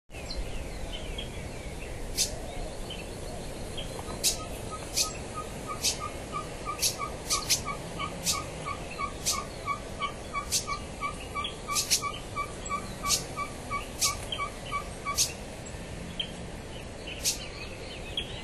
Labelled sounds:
Ferruginous Pygmy Owl (Glaucidium brasilianum)
- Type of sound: song
- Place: Alrededores Paso Centurión, Cerro Largo, Uruguay
- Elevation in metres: 70
- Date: 2015-11-02 08:30